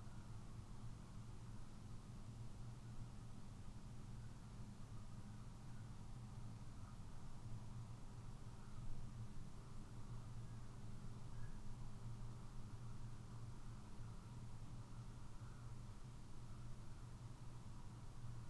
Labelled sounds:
Tawny Owl (Strix aluco)
- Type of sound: call